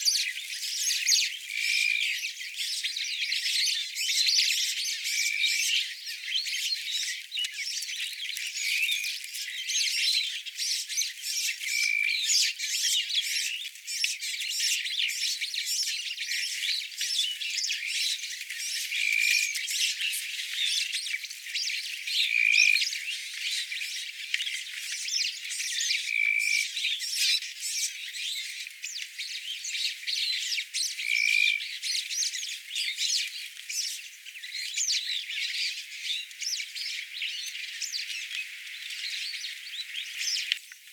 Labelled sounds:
Speckle-fronted Weaver (Sporopipes frontalis)
- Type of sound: call
- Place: Serengeti, Mara Region, Tanzania
- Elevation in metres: 1600
- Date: 2018-06-11 14:00